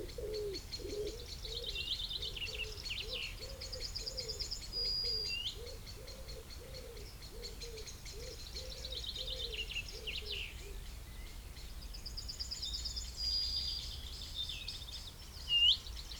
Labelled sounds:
Willow Warbler (Phylloscopus trochilus)
- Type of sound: call